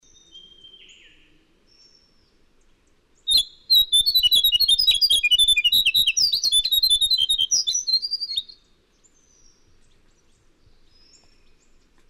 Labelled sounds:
Rusty-bellied Shortwing (Brachypteryx hyperythra)
- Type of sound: song
- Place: Chukha, Bhutan
- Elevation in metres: 2040
- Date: 2002-04-22 11:30